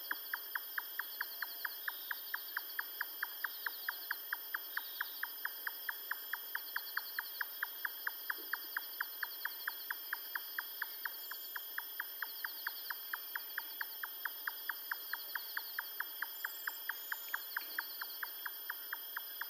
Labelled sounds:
Swamp Nightjar (Caprimulgus natalensis)
- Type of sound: song